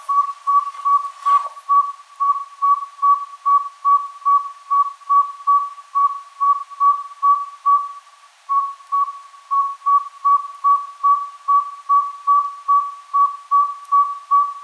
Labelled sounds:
Northern Saw-whet Owl (Aegolius acadicus)
- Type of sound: song
- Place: Plymouth, Plymouth County, Massachusetts, United States
- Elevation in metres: 40
- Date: 2020-03-05 21:00